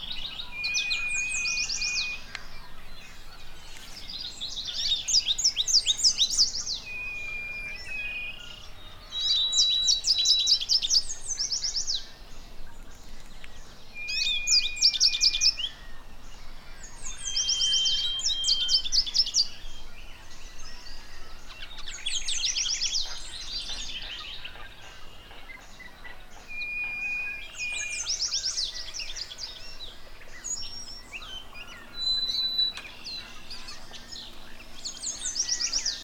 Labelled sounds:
Harris's Sparrow (Zonotrichia querula)
- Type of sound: song